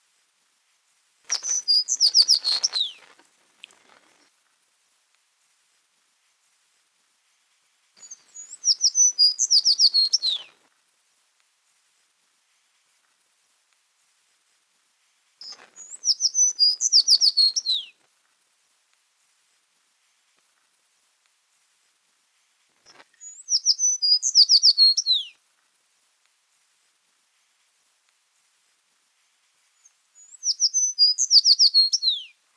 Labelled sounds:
American Tree Sparrow (Spizelloides arborea)
- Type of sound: song
- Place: Delta Junction, Copper River, Alaska, United States
- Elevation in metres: 850
- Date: 2022-06-24 18:00